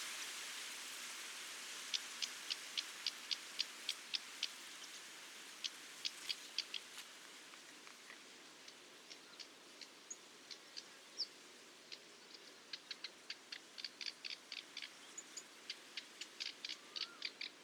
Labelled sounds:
Black-browed Reed Warbler (Acrocephalus bistrigiceps)
- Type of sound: subsong